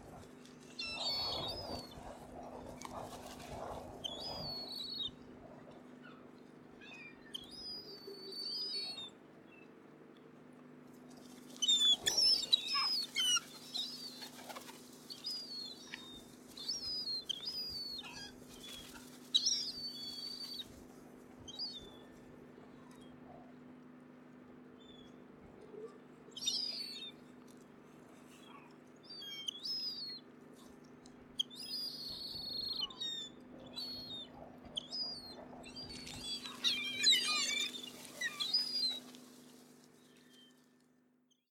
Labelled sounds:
American Herring Gull (Larus smithsonianus)
- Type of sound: begging call
- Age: juvenile
- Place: Castletownbere, Co. Cork, Ireland
- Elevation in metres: 0
- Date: 2020-02-16 10:27
- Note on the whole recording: A 1st-cycle (2CY) American Herring Gull present among local European Herring Gulls, with both it and equivalently aged Europeans calling. Many calls given by the American Herring, with the bird seen to vocalise, were very similar to those of the local birds, and I have other recordings where I can't tell which calls were made by the subject bird and which were made by Europeans: the perils of gulls liking company, I suppose. In this recording, however, are some more distinct calls that the American Herring Gull made, being almost reminiscent in ways of calls made by a Black Kite. Some examples can be heard at approximately 0:18, 0:21 and 0:33 at least. I am not claiming that these calls are in any way diagnostic of smithsonianus versus argentatus/argenteus, merely pointing out that, in this recording, they stand out as different from the more standard equivalent calls made by 2CY European Herring Gulls. High pass filter applied below 1kHz and noise reduction also applied, due to the motor of a fishing boat and a combination of wind and sea swell